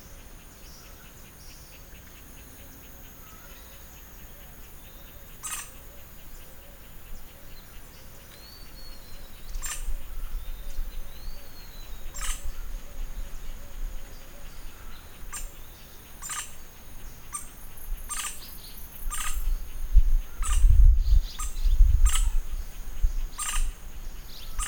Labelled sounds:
Crimson-crested Woodpecker (Campephilus melanoleucos)
- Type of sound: song